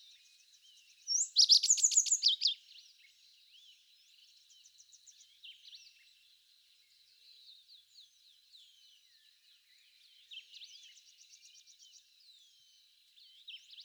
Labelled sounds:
Oaxaca Sparrow (Aimophila notosticta)
- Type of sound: song